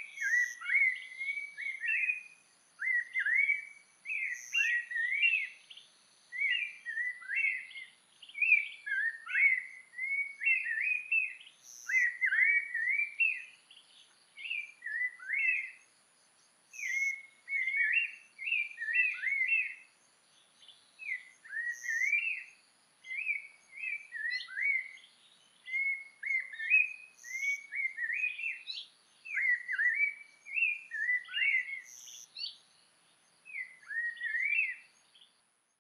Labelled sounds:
Abbott's Babbler (Malacocincla abbotti)
- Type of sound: song